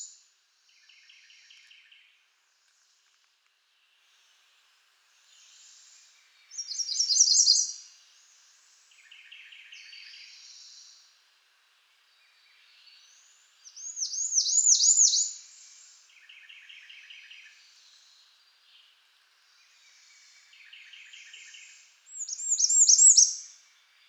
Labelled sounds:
American Redstart (Setophaga ruticilla)
- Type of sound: song